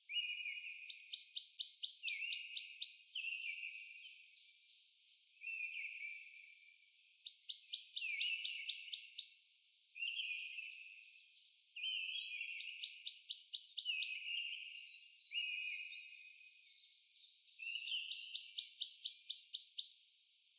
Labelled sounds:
Coal Tit (Periparus ater)
- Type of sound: song